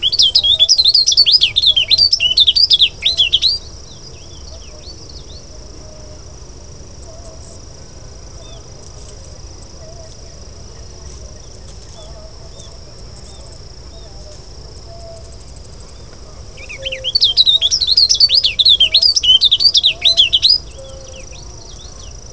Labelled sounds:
Rufous-vented Grass Babbler (Laticilla burnesii)
- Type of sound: song